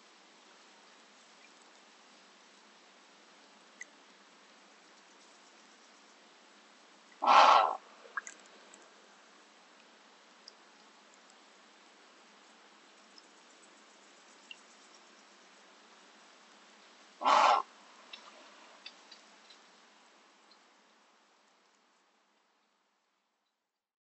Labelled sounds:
Grey Heron (Ardea cinerea)
- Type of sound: call